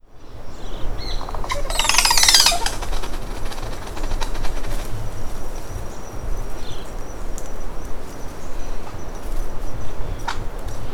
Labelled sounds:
Crested Oropendola (Psarocolius decumanus)
- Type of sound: call, song
- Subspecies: maculosus
- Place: Ituzaingó, Corrientes, Argentina
- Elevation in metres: 90
- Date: 2015-06-28 13:00